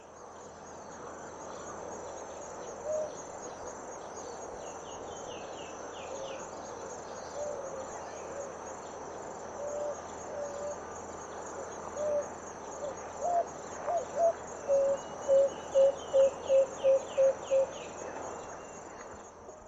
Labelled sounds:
Blue-spotted Wood Dove (Turtur afer)
- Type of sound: song
- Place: Obala, Centre, Cameroon
- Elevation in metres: 550
- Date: 2014-12-13 07:00